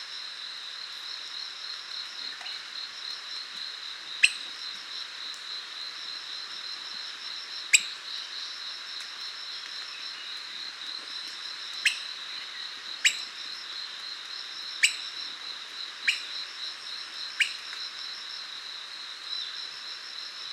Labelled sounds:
Okinawa Woodpecker (Dendrocopos noguchii)
- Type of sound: call